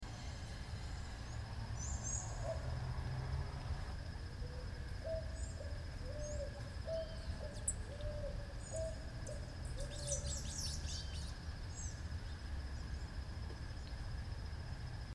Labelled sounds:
Sayaca Tanager (Thraupis sayaca)
- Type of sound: call, flight call
- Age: adult, juvenile
- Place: Colón, Departamento Colón, Entre Ríos, Argentina
- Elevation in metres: 10
- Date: 2020-04-28 16:00